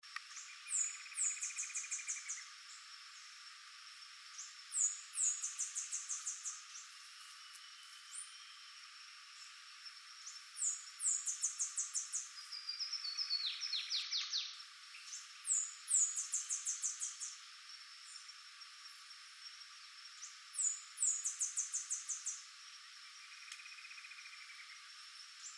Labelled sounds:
Saffron-billed Sparrow (Arremon flavirostris)
- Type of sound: song
- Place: Dois Córregos, São Paulo, Brazil
- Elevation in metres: 550
- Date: 2011-11-20 10:30